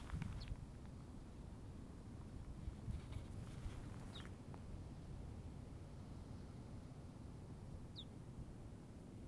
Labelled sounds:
Snow Bunting (Plectrophenax nivalis)
- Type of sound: call
- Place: Arrondissement de Morlaix (near Plounévez-Lochrist), Finistere, Brittany, France
- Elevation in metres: 0
- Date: 2021-12-11 16:00
- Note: 4 birds on the ground